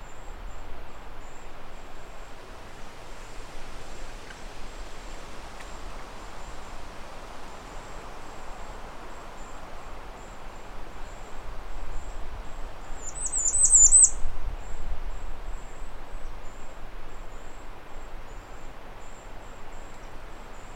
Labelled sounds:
Bay-breasted Warbler (Setophaga castanea)
- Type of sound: song